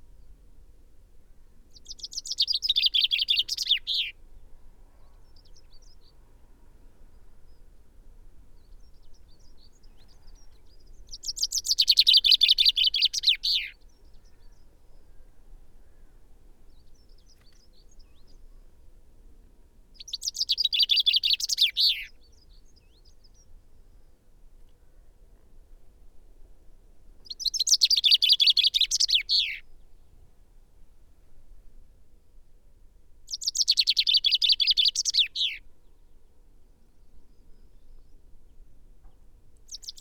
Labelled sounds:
Common Chaffinch (Fringilla coelebs)